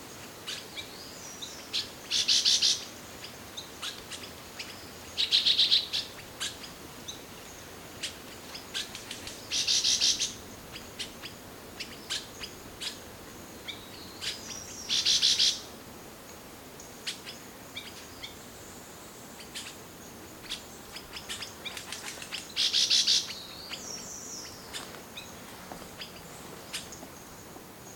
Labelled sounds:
Chestnut-bellied Euphonia (Euphonia pectoralis)
- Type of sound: song